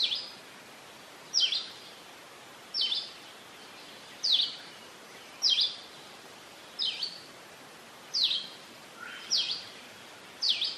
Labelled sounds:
Chivi Vireo (Vireo chivi)
- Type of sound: song